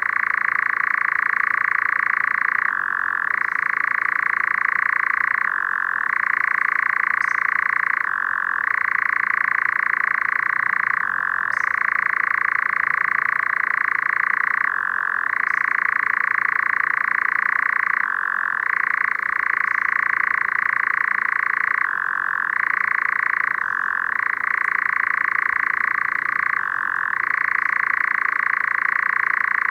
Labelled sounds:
European Nightjar (Caprimulgus europaeus)
- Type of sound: song